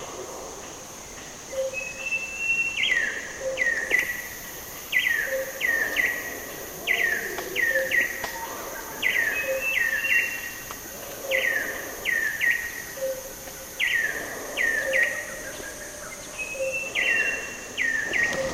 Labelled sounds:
African Emerald Cuckoo (Chrysococcyx cupreus)
- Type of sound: call
- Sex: male
- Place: Kibale National Park, Western Region, Uganda
- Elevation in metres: 1300
- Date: 2018-05-19 08:00